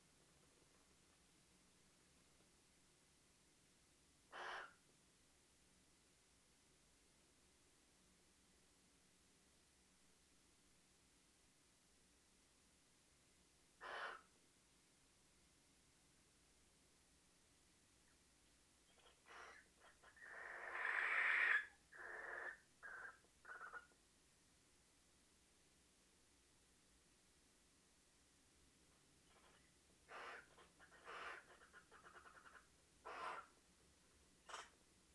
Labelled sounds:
Western Barn Owl (Tyto alba)